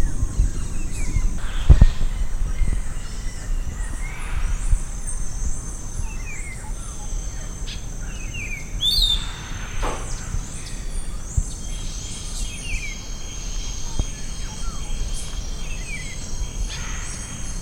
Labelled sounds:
Piratic Flycatcher (Legatus leucophaius)
- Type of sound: call